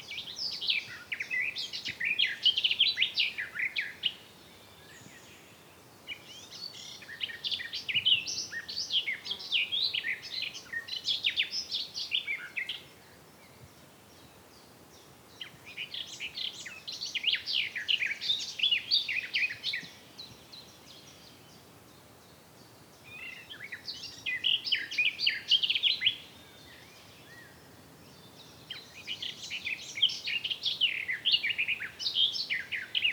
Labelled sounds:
Garden Warbler (Sylvia borin)
- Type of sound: song